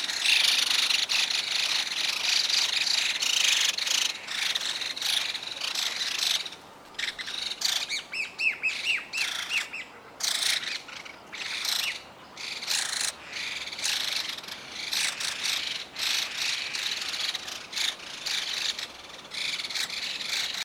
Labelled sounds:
Masked Laughingthrush (Pterorhinus perspicillatus)
- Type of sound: call
- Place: Hong Kong, North District, New Territories, China
- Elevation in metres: 5
- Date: 2013-11-09 12:03